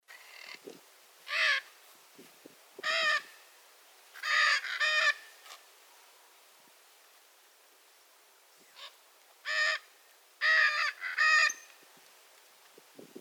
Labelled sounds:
Lear's Macaw (Anodorhynchus leari)
- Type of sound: call
- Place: Fazenda Nova Esperança, 40km east of Canudos, BA, Brazil
- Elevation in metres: 320
- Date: 2013-01-20 07:00
- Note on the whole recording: Vocalizations among at least three birds as they rested and interacted in a tree in pasture. Pulled from video